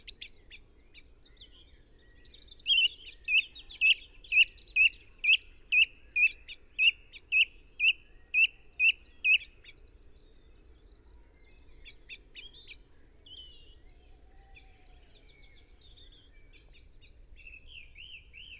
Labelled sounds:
Song Thrush (Turdus philomelos)
- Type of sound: song
- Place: Ryedale District (near Helperthorpe), North Yorkshire, England, United Kingdom
- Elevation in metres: 80
- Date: 2017-03-13 04:50